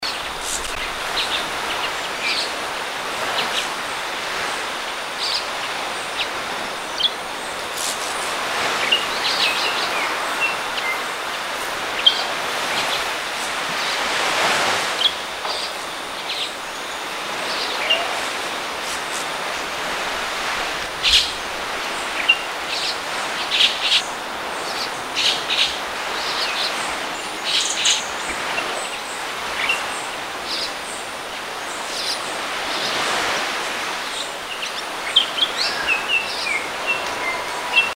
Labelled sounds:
Madagascar Starling (Hartlaubius auratus)
- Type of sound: call
- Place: Chez Arol, Masoala NP, Madagascar
- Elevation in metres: 200
- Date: 2013-12-09 11:00
- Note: Several birds moving through the canopy next to the ocean